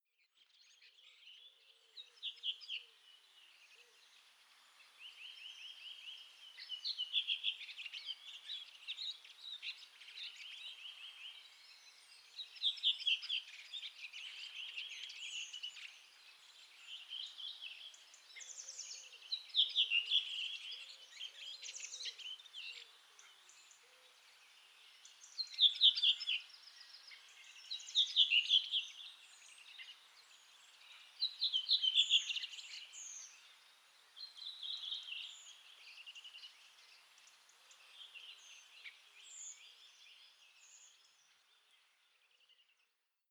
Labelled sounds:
Redwing (Turdus iliacus)
- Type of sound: song
- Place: Borculo, Berkelland, Gelderland, Netherlands
- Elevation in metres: 20
- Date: 2018-03-27 10:18